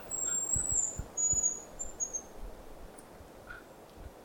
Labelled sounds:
Hazel Grouse (Tetrastes bonasia)
- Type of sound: song
- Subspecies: bonasia
- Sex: male
- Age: adult
- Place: Knyszynska_forest_Gmina Czarna Białostocka (near Czarna Białostocka), Poland
- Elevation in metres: 150
- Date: 2020-03-03 12:30
- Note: this is not a real location in Knyszynska forest